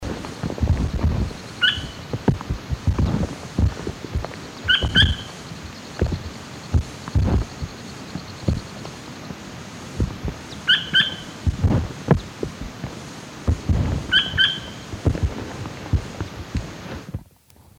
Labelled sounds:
Zimmer's Tapaculo (Scytalopus zimmeri)
- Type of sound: call
- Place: Chuquisaca: Portillo, Bolivia
- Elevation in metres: 2600
- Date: 1995-04-09
- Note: Ref.: NK CXIB 593-601. In tall Podocarpus forest